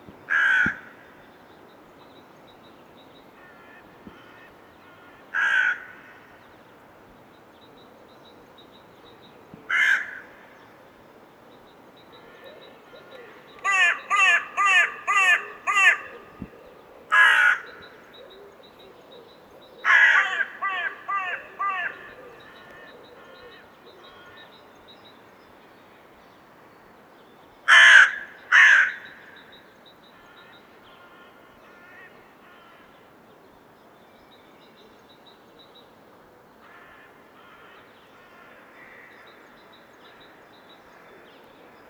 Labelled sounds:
Hooded Crow (Corvus cornix)
- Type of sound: call
- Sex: female, male
- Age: adult
- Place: Berlin-Kreuzberg, Germany
- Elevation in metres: 40
- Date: 2024-03-14 06:36
- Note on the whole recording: Hooded crow (Corvus cornix): A number of Hooded crows communicate with each other. Urban park enviroment with maple, poplar, basswood and plane trees, and also some bushes and lawns. OM System LS-P5; Gain: 9 dB; NR: -12 dB; HPF and LPF not applied; SNR-Quality: B (49 dB ISO /ITU). Weather: 8° C, windstill, humid, overcast sky